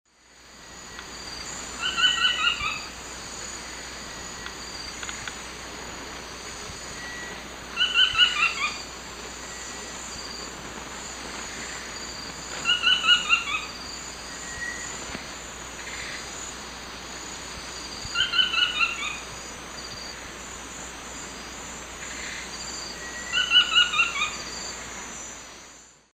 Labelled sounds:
Buff-throated Foliage-gleaner (Automolus ochrolaemus)
- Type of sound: song
- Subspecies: turdinus
- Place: Sucumbíos: 'La Selva Jungle Lodge', n bank Río Napo, Ecuador
- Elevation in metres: 220